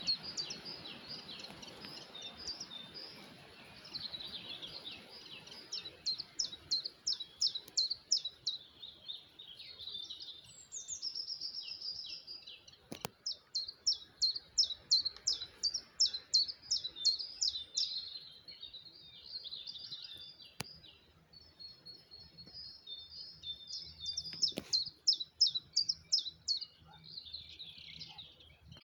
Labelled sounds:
Common Chiffchaff (Phylloscopus collybita)
- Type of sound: song